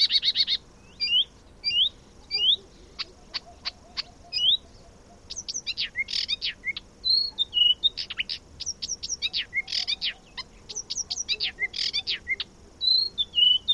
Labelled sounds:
Blyth's Reed Warbler (Acrocephalus dumetorum)
- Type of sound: song